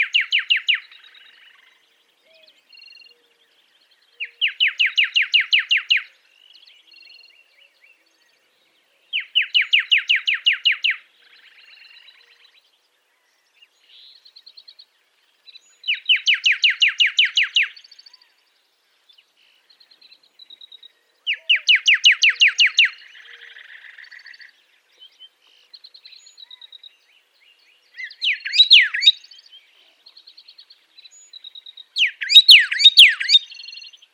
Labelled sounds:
Pyrrhuloxia (Cardinalis sinuatus)
- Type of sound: song